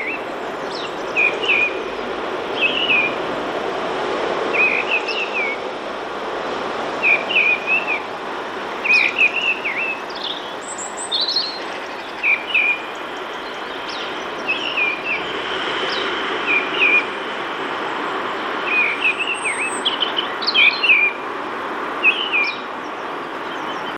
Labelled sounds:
Mistle Thrush (Turdus viscivorus)
- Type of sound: song